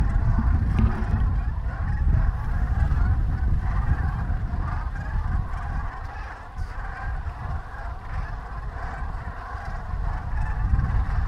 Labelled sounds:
Brant Goose (Branta bernicla)
- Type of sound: call
- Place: South Amboy, Middlesex County, New Jersey, United States
- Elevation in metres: 0
- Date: 2021-01-08 07:00
- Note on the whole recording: The sound of 500 Brant's in Raritan Bay